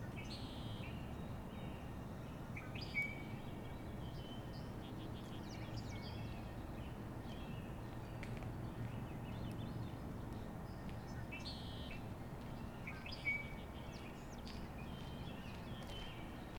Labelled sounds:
Red-winged Blackbird (Agelaius phoeniceus)
- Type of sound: song